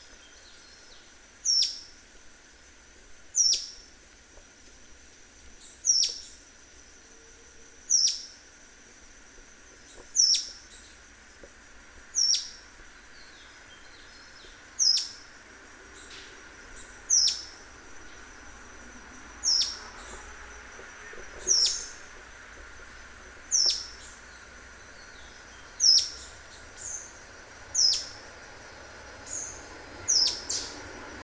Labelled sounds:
Grey-bellied Spinetail (Synallaxis cinerascens)
- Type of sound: call